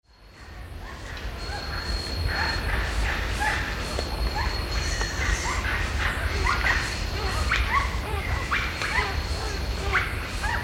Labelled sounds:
Russet-backed Oropendola (Psarocolius angustifrons)
- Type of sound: call
- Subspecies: alfredi
- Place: Morona-Santiago: w-slope Cord. de Cutucú, Ecuador
- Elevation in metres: 1400
- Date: 2002-08-23